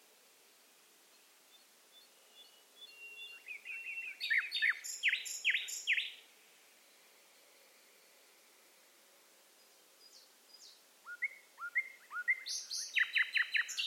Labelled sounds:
Common Nightingale (Luscinia megarhynchos)
- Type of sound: song